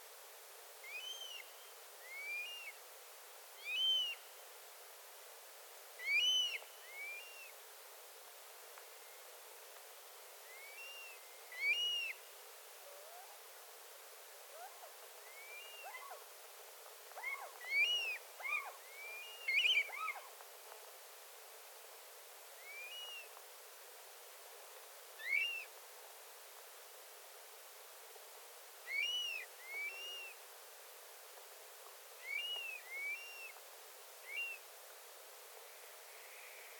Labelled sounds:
Eurasian Stone-curlew (Burhinus oedicnemus)